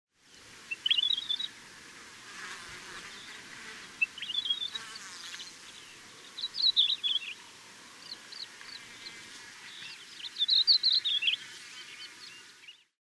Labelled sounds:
Large-billed Lark (Galerida magnirostris)
- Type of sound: song
- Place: NE of Calvinia, Northern Cape, South Africa
- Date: 2017-09-20 08:00